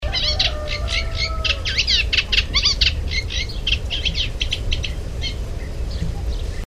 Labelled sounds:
Eurasian Reed Warbler (Acrocephalus scirpaceus)
- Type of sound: song
- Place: Rossano (near Pantano Martucci), Provincia di Cosenza, Calabria, Italy
- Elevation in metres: 0
- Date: 2015-07-31 08:30